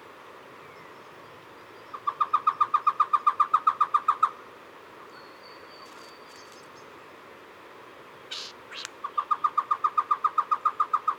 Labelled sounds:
Yellow-throated Honeyeater (Nesoptilotis flavicollis)